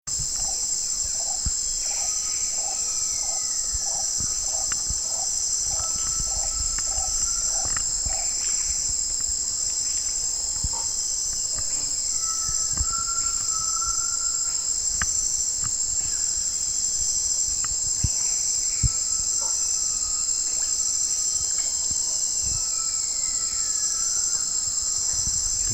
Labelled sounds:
Wattled Curassow (Crax globulosa)
- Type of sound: song
- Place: Maynas, Loreto Region, Peru
- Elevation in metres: 110
- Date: 2013-07-26 16:30
- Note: Restinga near Pistia-choked creek. Part of a longer series, delivered from high up in a fairly tall tree (probably at least 20 meters up). Unfortunately, the bird(s?) became silent as I attempted a closer approach. I am unsure of whether this vocalization is properly classified as song or a call. I upload this poor recording only because few recordings of this species are available on XC at present